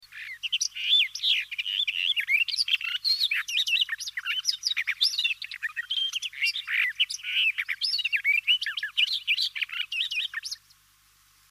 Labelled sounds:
Barred Warbler (Curruca nisoria)
- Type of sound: Song
- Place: Beijershamn, Öland, Sweden
- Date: 1976-05-28